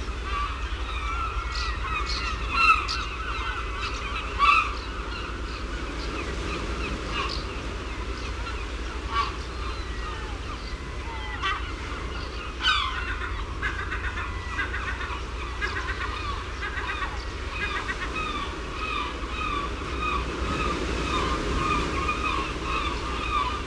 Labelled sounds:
Common House Martin (Delichon urbicum)